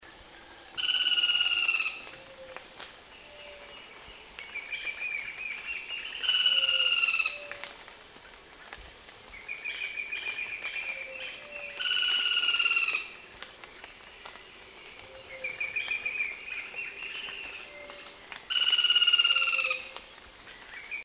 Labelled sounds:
Chestnut-crowned Foliage-gleaner (Automolus rufipileatus)
- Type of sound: song
- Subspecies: consobrinus
- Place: Saül, French Guiana
- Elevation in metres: 220
- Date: 2015-01-25 07:12